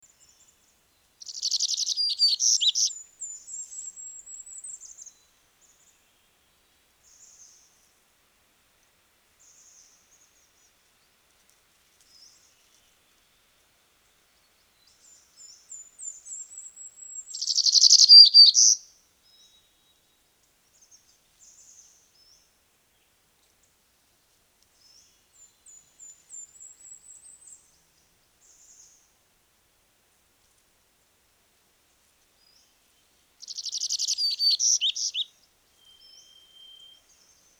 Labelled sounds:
Hermit Warbler (Setophaga occidentalis)
- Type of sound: flight call, song
- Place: Mary's Peak, Benton Co., Oregon, United States
- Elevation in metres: 900
- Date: 2013-07-19 07:45
- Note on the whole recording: 'type B' song from the male of a pair moving at mid-level through tall mixed coniferous forest, in response to playback. At the end of the cut the bird flies off giving a few flight calls